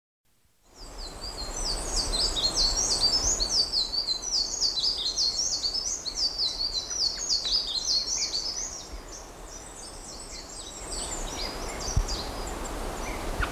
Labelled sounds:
Golden-fronted Whitestart (Myioborus ornatus)
- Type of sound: song
- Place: Finca La Selva (Quebrada San Jose), sobre Toche, Cajamarca, Tolima, Colombia
- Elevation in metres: 2600
- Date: 1998-07-15 07:08